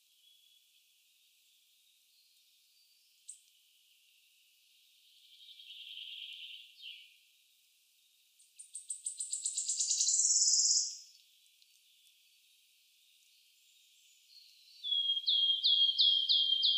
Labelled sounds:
Wood Warbler (Phylloscopus sibilatrix)